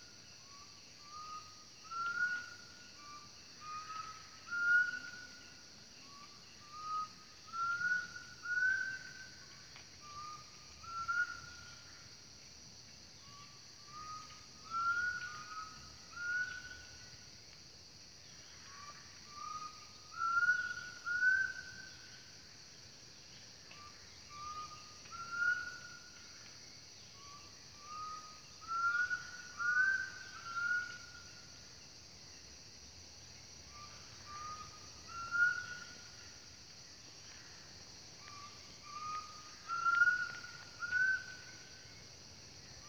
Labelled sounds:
Black Cuckoo (Cuculus clamosus)
- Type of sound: song